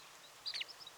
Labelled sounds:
Red-necked Stint (Calidris ruficollis)
- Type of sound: flight call
- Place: Ögiy, Ulziit, Arkhangai, Mongolia
- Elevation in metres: 1300
- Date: 2022-09-09 08:00